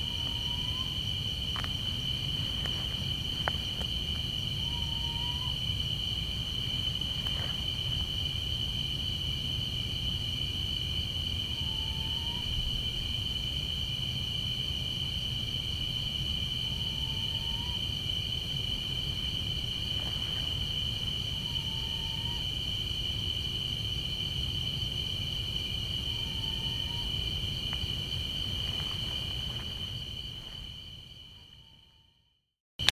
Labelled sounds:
Eastern Screech Owl (Megascops asio)
- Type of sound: B call